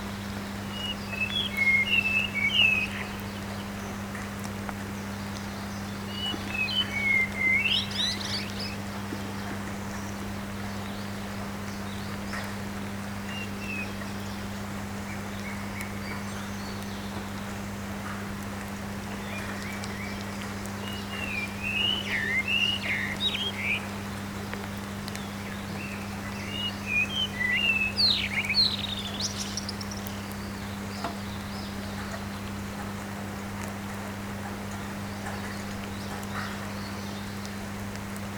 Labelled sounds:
White-throated Rock Thrush (Monticola gularis)
- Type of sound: song